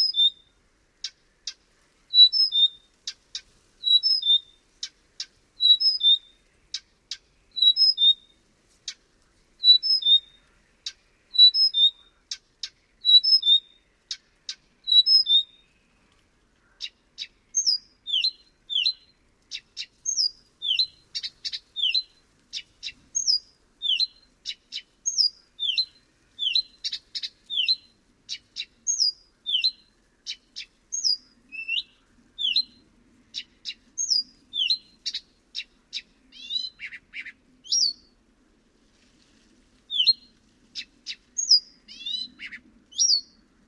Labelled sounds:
Blyth's Reed Warbler (Acrocephalus dumetorum)
- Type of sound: song